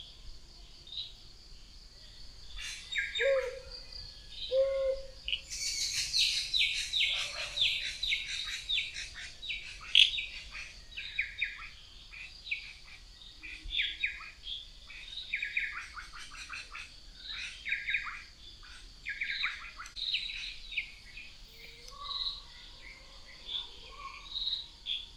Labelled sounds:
Mottled Wood Owl (Strix ocellata)
- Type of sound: call